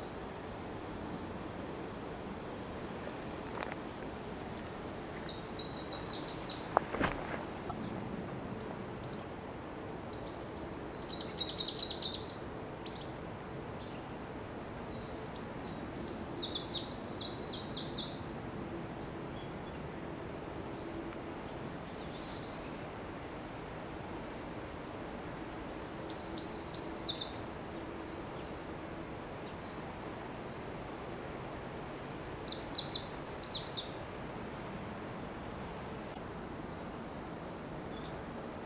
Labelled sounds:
Greenish Warbler (Phylloscopus trochiloides)
- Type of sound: song